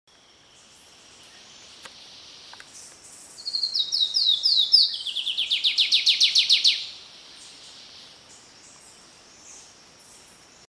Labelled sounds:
Buff-rumped Warbler (Myiothlypis fulvicauda)
- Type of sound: call
- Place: Pereira, Pereira, Risaralda, Colombia
- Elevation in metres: 1500
- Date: 2018-10-06 03:00
- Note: Observado en el humedal del Jardín Botánico Universidad Tecnológica de Pereira sobre vegetación baja